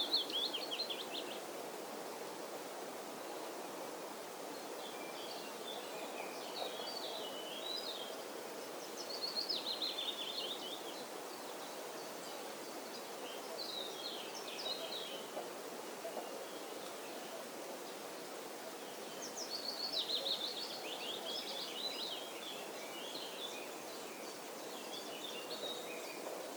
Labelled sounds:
Eurasian Blackcap (Sylvia atricapilla)